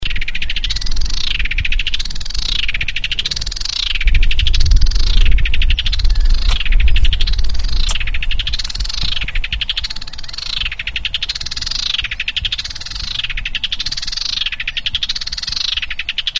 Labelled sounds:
Apolinar's Wren (Cistothorus apolinari)
- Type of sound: song
- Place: Parque Natural Sumapaz, Laguna de Chisaca, Colombia
- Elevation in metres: 3800
- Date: 2011-08-15 08:00